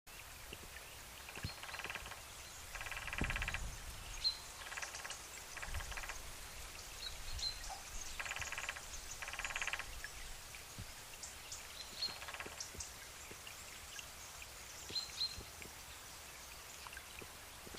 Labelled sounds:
Lesser Spotted Woodpecker (Dryobates minor)
- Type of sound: call, drumming, song
- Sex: female, male
- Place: zufre, huelva, andalucía, Spain
- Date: 2016-01-17
- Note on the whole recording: Varias secuencias de comunicación de una pareja. Un arroyo con álamos y encinas